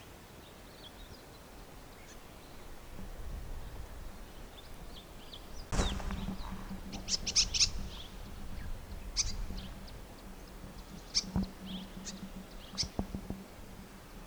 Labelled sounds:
Gurney's Sugarbird (Promerops gurneyi)
- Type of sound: call